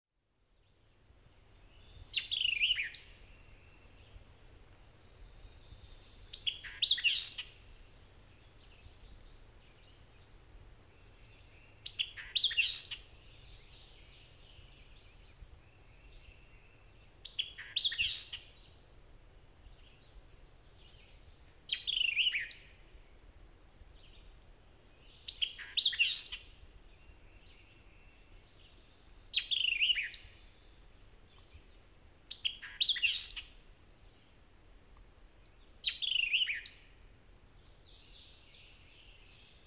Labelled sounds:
White-eyed Vireo (Vireo griseus)
- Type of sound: song
- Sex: male
- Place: Bankhead National Forest, Flint Creek Rd., Lawrence County, Alabama, United States
- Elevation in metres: 260
- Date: 2017-04-16 07:00
- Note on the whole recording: No modification. Male singing from thicket in mixed woodland